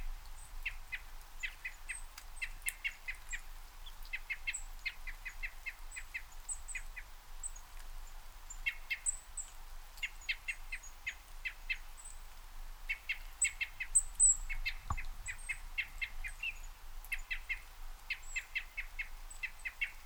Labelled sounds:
Red Crossbill (Loxia curvirostra)